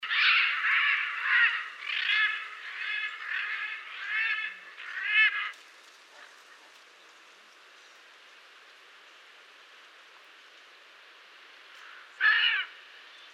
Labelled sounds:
Military Macaw (Ara militaris)
- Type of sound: call
- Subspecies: mexicanus
- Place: Rancho Santa Barbara, Sonora, Mexico
- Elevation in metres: 1100
- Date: 2016-03-22 10:28
- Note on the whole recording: pair, mostly in flight, but also perched on cliff face, where perhaps prospecting for a nest site; Arroyo Santa Barbara; formerly A. m. sheffleri (van Rossem from very close to this locale)